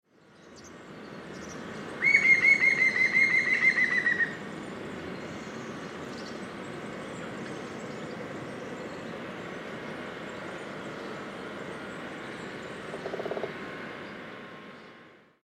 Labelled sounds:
Iberian Green Woodpecker (Picus sharpei)
- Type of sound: Yaffle and soft drumming
- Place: As Pozas, O Freixo, Sanxenxo, Galicia, Spain
- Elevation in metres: 0
- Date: 2023-03-04 13:30